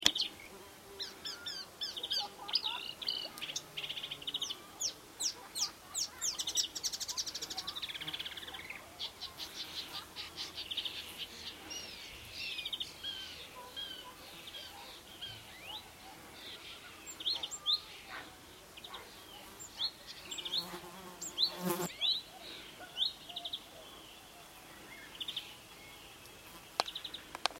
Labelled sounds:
Marsh Warbler (Acrocephalus palustris)
- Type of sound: song
- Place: Skjevikdalen, Fedje, Norway
- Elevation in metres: 15
- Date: 2011-06-12 12:00